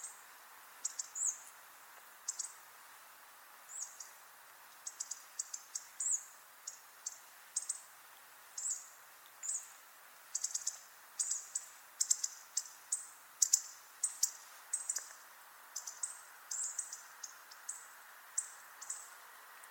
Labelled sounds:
Hawfinch (Coccothraustes coccothraustes)